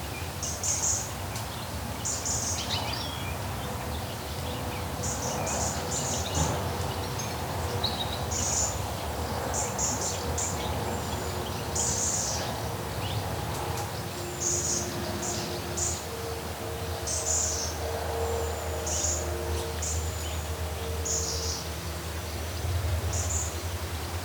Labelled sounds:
European Robin (Erithacus rubecula)
- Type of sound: call